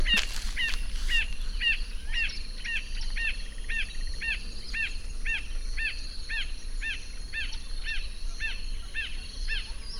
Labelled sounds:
Spot-flanked Barbet (Tricholaema lacrymosa)
- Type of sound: call
- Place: Lake Mburo National Park, Kiruhura, Western Region, Uganda
- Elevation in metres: 1300
- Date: 2020-03-01 11:00